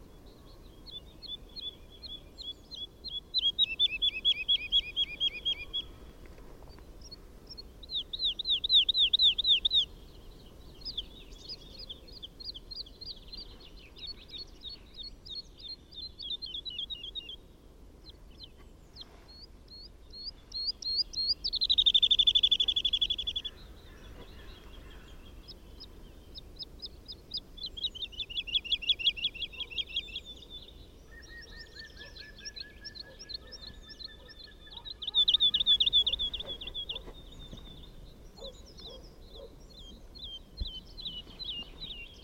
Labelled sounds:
Woodlark (Lullula arborea)
- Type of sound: song